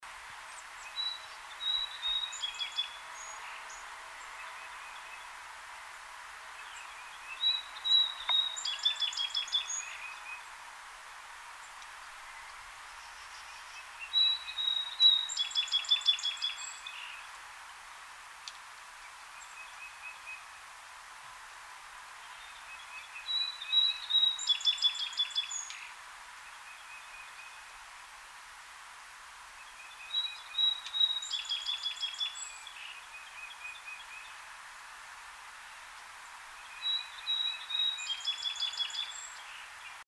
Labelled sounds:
Song Sparrow (Melospiza melodia)
- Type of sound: song
- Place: Riviera Rd, backyard, United States
- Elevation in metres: 320
- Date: 2015-02-09